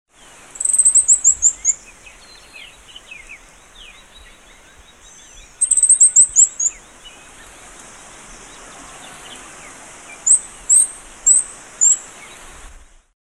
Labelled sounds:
Scaled Piculet (Picumnus squamulatus)
- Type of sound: call, song
- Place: Serrania de San Luis, Falcon, Venezuela
- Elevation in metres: 1000
- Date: 1995-05-01 06:00
- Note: ID certainty 100%. (Archiv. tape 17 side A track 51 seq. A)